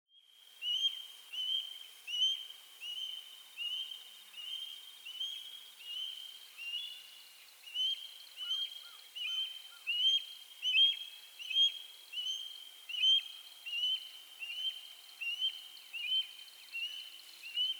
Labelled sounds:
Western Osprey (Pandion haliaetus)
- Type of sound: display flight
- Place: Flamingo Campground, Everglades National Park, Florida, United States
- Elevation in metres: 0
- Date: 2014-01-26 06:47